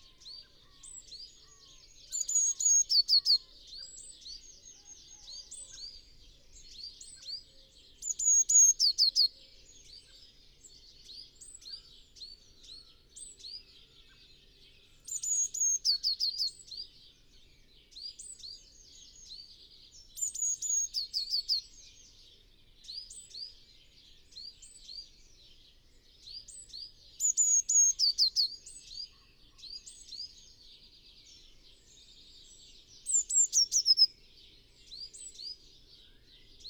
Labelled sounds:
Eurasian Blue Tit (Cyanistes caeruleus)